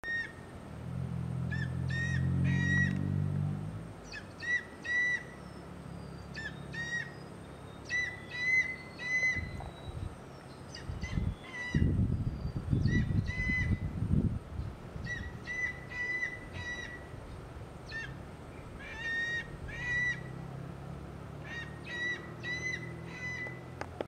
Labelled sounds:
Changeable Hawk-Eagle (Nisaetus cirrhatus)
- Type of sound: call
- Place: Sekinchan, Selangor, Malaysia
- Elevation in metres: 10
- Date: 2018-10-28 12:00
- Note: dark morph